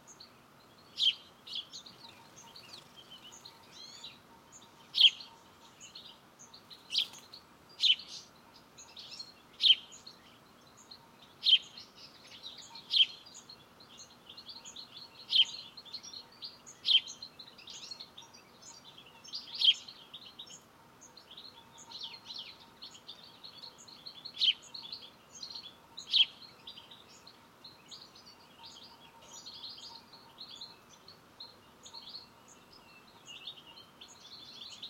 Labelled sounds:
House Sparrow (Passer domesticus)